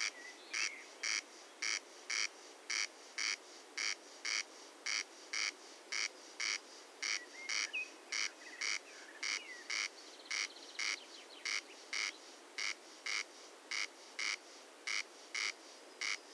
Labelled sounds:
Corn Crake (Crex crex)
- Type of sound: song